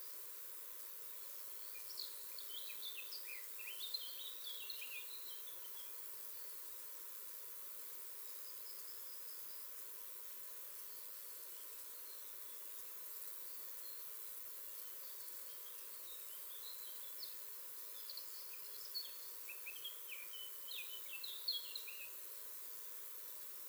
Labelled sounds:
Eurasian Blackcap (Sylvia atricapilla)
- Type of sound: song
- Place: Bobingen / Schwettinger -in Bayern, Germany
- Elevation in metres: 516
- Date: 2018-07-20
- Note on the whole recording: at a little heath with trees and bushes ...recorded with a cheap chinese audio-spystick, that was fastened there, at a chain-link fence of a afforest area, ....20 cm above ground ... "...so at this place are quite loud to hear various grasshoppers : ...mainly e.g.: upland green grasshopper [Tettigonia cantans] -- & : meadow grasshopper [Pseudochorthippus parallelus, syn.: Chorthippus parallelus] .. grasshoppers: perhaps to the two grasshoppers additive: 'great green bush cricket [Tettigonia viridissima]', too [!!?]. .. -sound was trapped- .. for 3 days --Wednesday 18.07. - Saturday 21.07.2018 -- place: (( KUSApoleWOIDsanktuAT037 )) . -....(( SANKTU-Hege!! )) date/time now: Friday 20.07.2018 at 4 am MEZ - ...till 2 p.m. MEZ .. 20.07.2018 . the analyze of these birds, so isn't shure...cause all NOT SEEN ! here: the bird is singing some modified motifs at: e.g. about 21:00 min. -- grashoppers now: are showing this morning some lower activty time now: in the morning background noise can be some times: traffic noise & plane & rodent & rattl of the fence . ... all birds of this timer-session ---heath 07.2018--- see here . ... hearing the sound: regulate volume not too loud .... ... plus my former recordings at this place - heath -are here